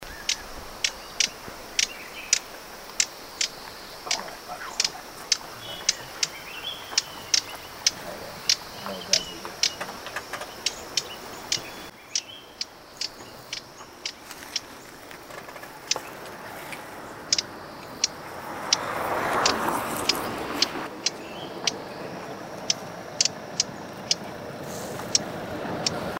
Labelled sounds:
Hume's Bush Warbler (Horornis brunnescens)
- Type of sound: call
- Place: Yongkola, Bhutan
- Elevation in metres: 1600
- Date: 2012-11-17 17:00
- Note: A single bird seen here in thick bushes sloping down hill